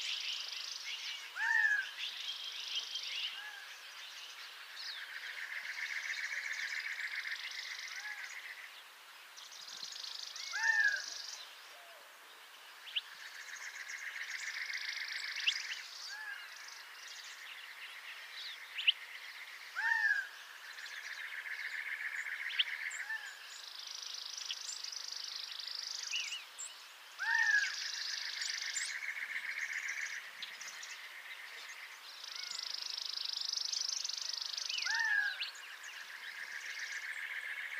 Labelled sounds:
Chipping Sparrow (Spizella passerina)